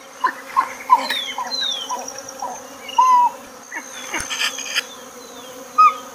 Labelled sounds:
Pied-billed Grebe (Podilymbus podiceps)
- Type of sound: song
- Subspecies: antarcticus
- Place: Santa Rita do Novo Destino, Goiás, Chácara Jayrson, Brazil
- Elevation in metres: 500
- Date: 2018-12-27 6:54